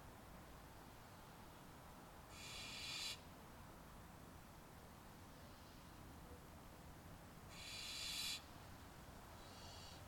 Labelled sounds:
Western Barn Owl (Tyto alba)